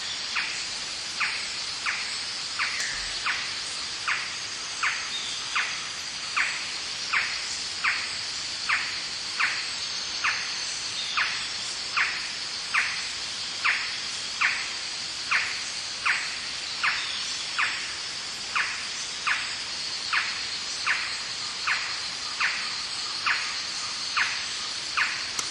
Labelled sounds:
Barred Forest Falcon (Micrastur ruficollis)
- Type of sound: call